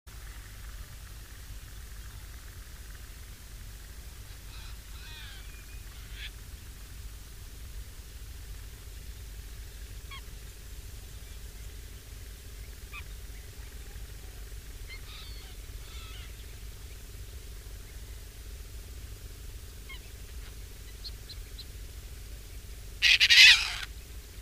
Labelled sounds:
Caspian Tern (Hydroprogne caspia)
- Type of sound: flight call
- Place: salinas de bonanza, sanlúcar de barrameda, cádiz, andalucía, Spain
- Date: 2016-08-07